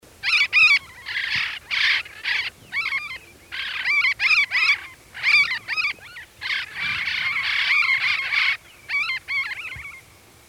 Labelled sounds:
Yellow-eared Parrot (Ognorhynchus icterotis)
- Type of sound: call, calls at roost
- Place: Colombia Antioquia: below Méjico, Colombia
- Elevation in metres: 2950
- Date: 2004-08-19 16:50